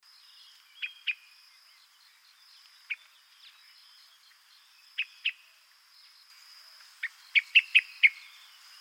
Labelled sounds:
Light-vented Bulbul (Pycnonotus sinensis)
- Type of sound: call
- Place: New Bataan, Compostela Valley, Davao Region, Philippines
- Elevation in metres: 1100
- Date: 2016-05-28 08:30